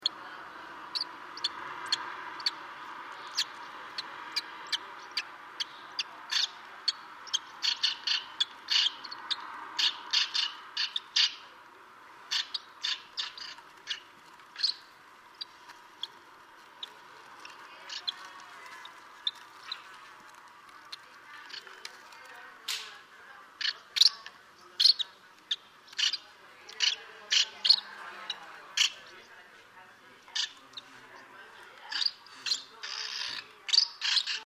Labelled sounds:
Common House Martin (Delichon urbicum)
- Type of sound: begging call, call
- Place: Bellaguarda, Les Garrigues, Catalunya, Spain
- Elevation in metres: 650
- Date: 2016-08-15 12:08